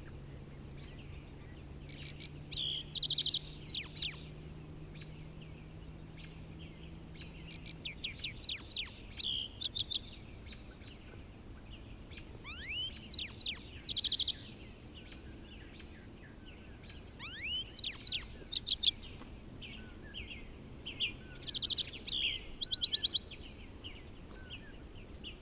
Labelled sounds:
Lark Sparrow (Chondestes grammacus)
- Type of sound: song